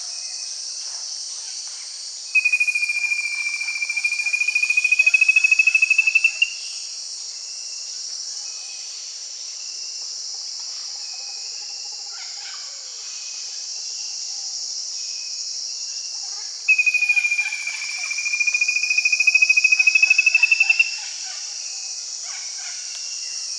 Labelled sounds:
Rufous-capped Antthrush (Formicarius colma)
- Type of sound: song
- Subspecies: nigrifrons
- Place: Sani Lodge, Sucumbíos, Ecuador
- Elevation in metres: 240
- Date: 2019-05-23 07:30